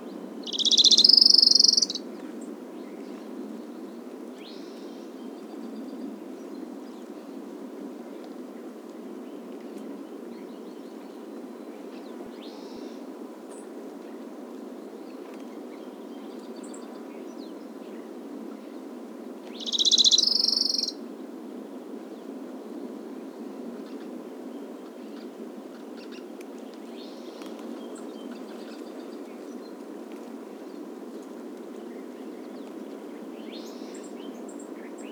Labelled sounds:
Orange-crowned Warbler (Leiothlypis celata)
- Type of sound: song